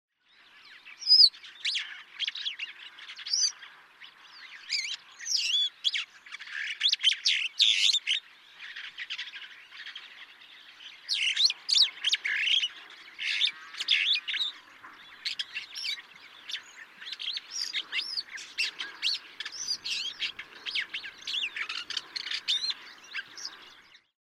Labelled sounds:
Superb Starling (Lamprotornis superbus)